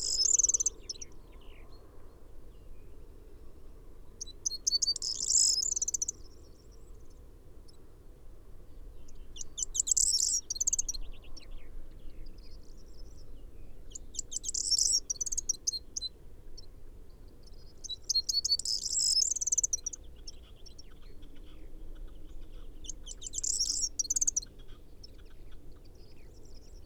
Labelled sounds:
Corn Bunting (Emberiza calandra)
- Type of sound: song